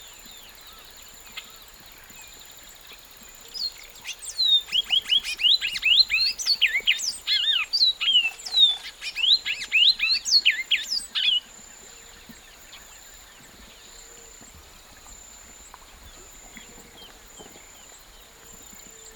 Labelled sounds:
Great-billed Seed Finch (Sporophila maximiliani)
- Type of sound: song
- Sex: male
- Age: adult
- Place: Beni Department, Bolivia
- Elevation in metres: 160
- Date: 2022-01-30 18:59